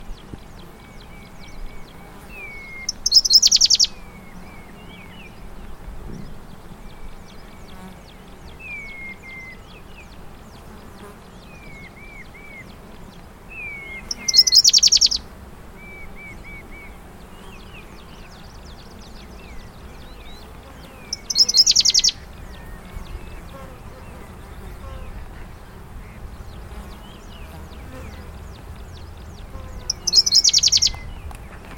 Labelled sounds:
Yellow-streaked Warbler (Phylloscopus armandii)
- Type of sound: song
- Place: Aba Zangzuqiangzuzizhizhou, Sichuan Sheng, China
- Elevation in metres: 3000
- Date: 2016-06-20 08:00